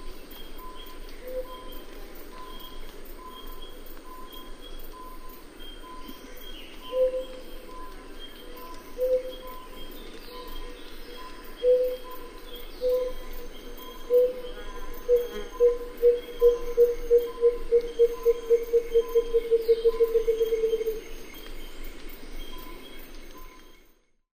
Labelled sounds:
Blue-headed Wood Dove (Turtur brehmeri)